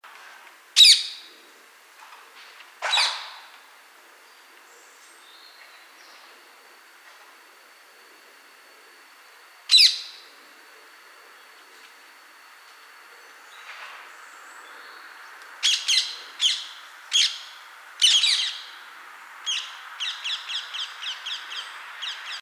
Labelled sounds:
Rose-ringed Parakeet (Psittacula krameri)
- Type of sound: call
- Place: D, NW, LEV, Opladen. Imbacher Weg, Garten und Gartenbrachen, Germany
- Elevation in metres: 80
- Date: 2019-10-15 15:47